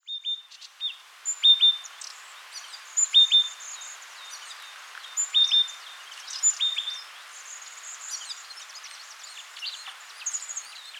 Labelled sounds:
Green-backed Tit (Parus monticolus)
- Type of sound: call, imitation, song
- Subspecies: yunnanensis
- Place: Lalitpur (near Godawari), Bagmati, Central Development Region, Nepal
- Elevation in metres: 2650
- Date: 2023-03-26 13:54